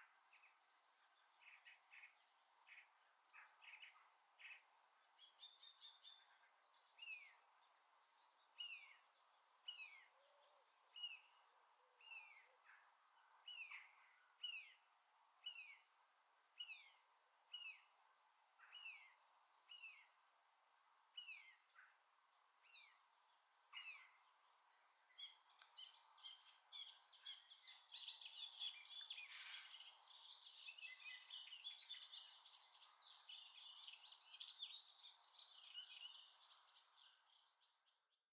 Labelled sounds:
Icterine Warbler (Hippolais icterina)
- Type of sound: song